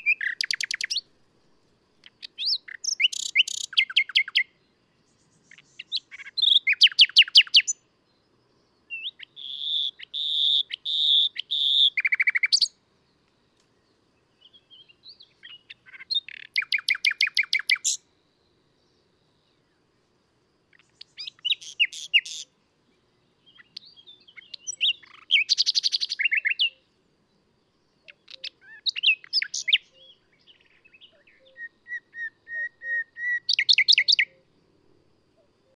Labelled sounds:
Common Nightingale (Luscinia megarhynchos)
- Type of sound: song